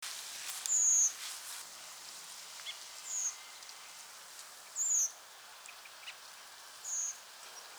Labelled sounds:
Redwing (Turdus iliacus)
- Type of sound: alarm call, flight call
- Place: Szczecin, zachodniopomorskie, Poland
- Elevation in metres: 60
- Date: 2018-11-30 08:30